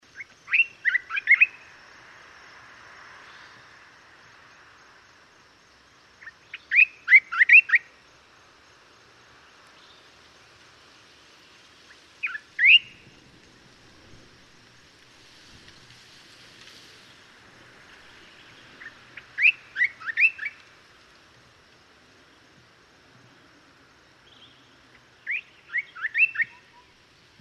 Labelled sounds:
Dark-capped Bulbul (Pycnonotus tricolor)